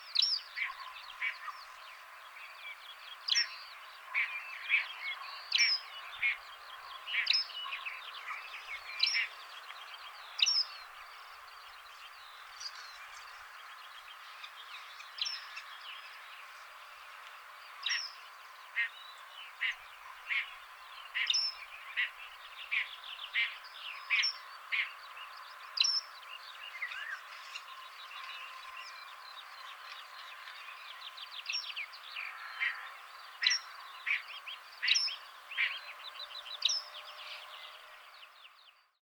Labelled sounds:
Great Grey Shrike (Lanius excubitor)
- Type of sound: song